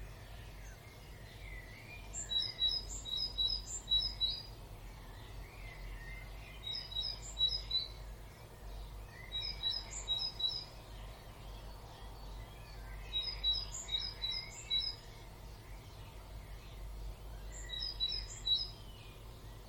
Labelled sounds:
Great Tit (Parus major)